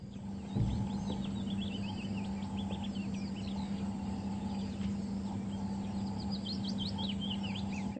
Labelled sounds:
Willow Warbler (Phylloscopus trochilus)
- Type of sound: song
- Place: Sabi Sand Game Reserve (near Kruger Park), Mpumalanga, South Africa
- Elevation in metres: 380
- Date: 2015-02-08 06:15